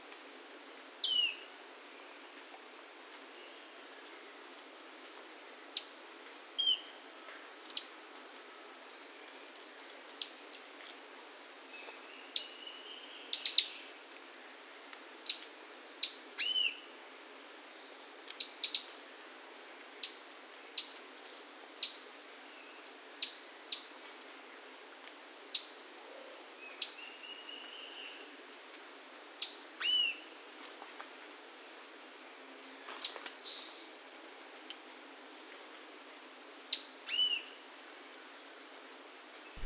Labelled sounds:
Black-throated Antbird (Myrmophylax atrothorax)
- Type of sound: call